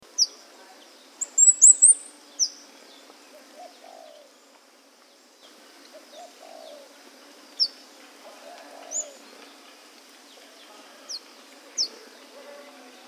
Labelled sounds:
Apricot-breasted Sunbird (Cinnyris buettikoferi)
- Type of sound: call, song
- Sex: male
- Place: Km 70, Lewa-Waikabubak Hwy, Sumba, Indonesia
- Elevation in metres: 500
- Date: 2012-08-12 10:00
- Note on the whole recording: Forest edge, male giving calls and song